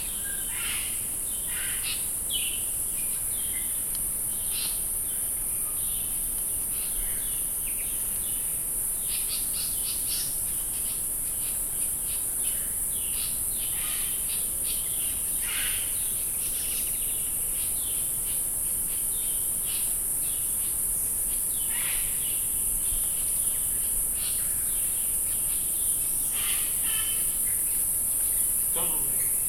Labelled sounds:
Solomons Monarch (Symposiachrus barbatus)